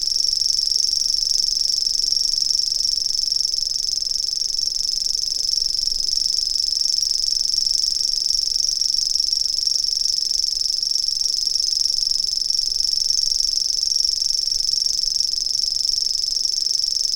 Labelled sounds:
Common Grasshopper Warbler (Locustella naevia)
- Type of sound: song